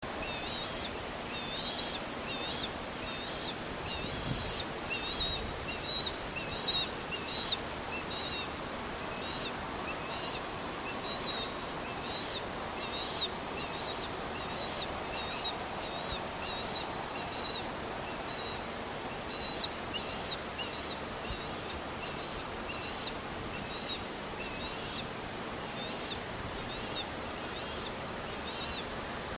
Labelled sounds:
Yellow-billed Kite (Milvus aegyptius)
- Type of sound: call, song
- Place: Yei Town, 160 Kms SW of Juba, South Sudan
- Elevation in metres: 840
- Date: 2012-03-11 18:25
- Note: Urban setting in Yei Town